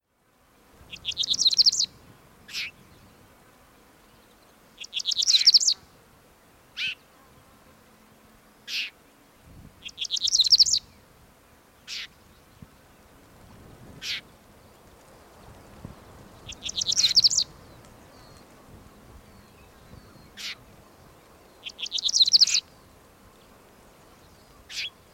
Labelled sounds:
Cinnamon-breasted Bunting (Emberiza tahapisi)
- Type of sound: song
- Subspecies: arabica
- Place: Ayn Hamran, Dhofar Governorate, Oman
- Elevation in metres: 110
- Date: 2017-11-24 08:00
- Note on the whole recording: This bird joined a Blackstart ( see XC395542 and XC395543) that was constantly calling. Recording equipment : Olympus LS-12 + Sennheiser ME66 Sound editing : Light high pass filtering with Audacity